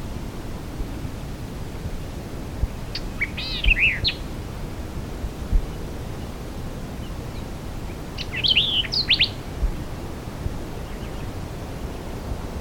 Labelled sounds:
White-eyed Vireo (Vireo griseus)
- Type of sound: song